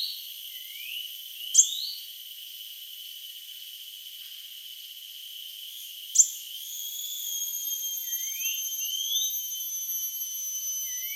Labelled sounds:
Crimson Sunbird (Aethopyga siparaja)
- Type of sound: call